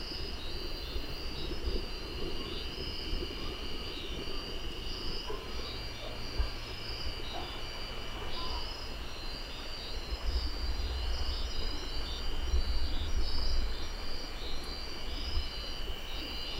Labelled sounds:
Mottled Owl (Strix virgata)
- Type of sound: call